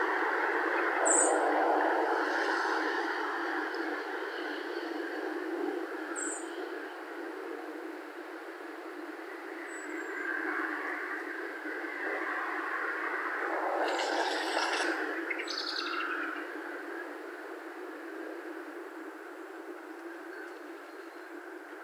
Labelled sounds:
Common Blackbird (Turdus merula)
- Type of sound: alarm call, call
- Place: Bobingen / Schwettinger -in Bayern, Germany
- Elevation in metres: 516
- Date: 2020-01-04 13:00